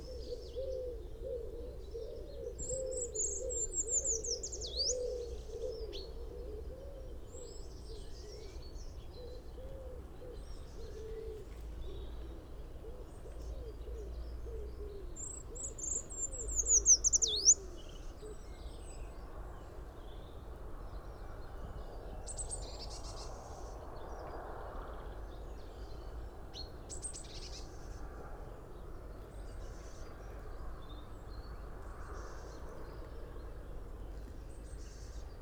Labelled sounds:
Eurasian Treecreeper (Certhia familiaris)
- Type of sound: song
- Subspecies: britannica
- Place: Ryedale District (near Helperthorpe), North Yorkshire, England, United Kingdom
- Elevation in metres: 80
- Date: 2023-02-06 07:47